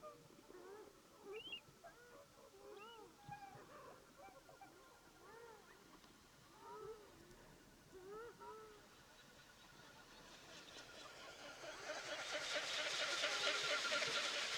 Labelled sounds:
Pacific Golden Plover (Pluvialis fulva)
- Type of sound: flight call
- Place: Tudevtei, Zavkhan, Mongolia
- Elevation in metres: 1700
- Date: 2022-09-07 08:00